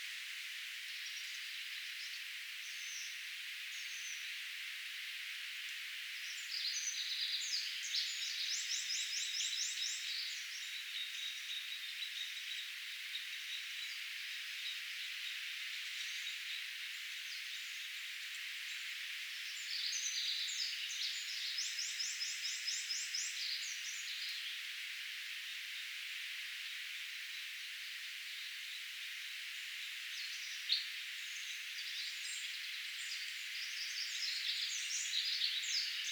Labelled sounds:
Olive-backed Pipit (Anthus hodgsoni)
- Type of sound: song